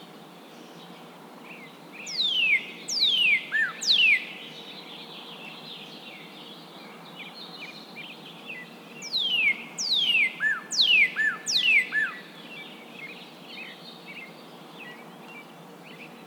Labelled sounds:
Northern Cardinal (Cardinalis cardinalis)
- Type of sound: song